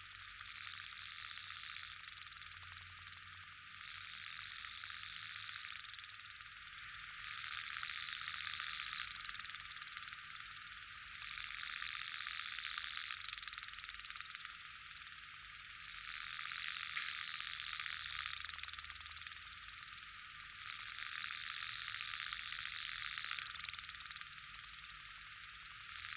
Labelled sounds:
Eurasian meadow katydid (Conocephalus dorsalis)
- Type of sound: calling song